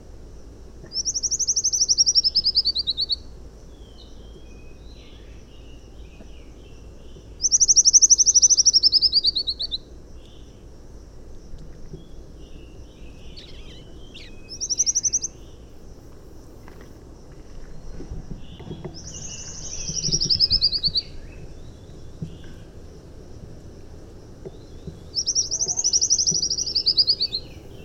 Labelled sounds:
White-browed Gnatcatcher (Polioptila bilineata)
- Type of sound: song
- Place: Chemuyil predio el venado Tulum, Quintana Roo, Mexico
- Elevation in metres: 10
- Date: 2019-05-02 08:30